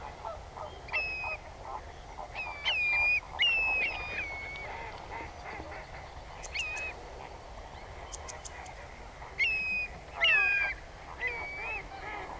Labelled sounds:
Grey Plover (Pluvialis squatarola)
- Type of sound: call
- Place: L'Ampolla, Tarragona, Catalunya, Spain
- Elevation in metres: 0
- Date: 2023-11-26 16:30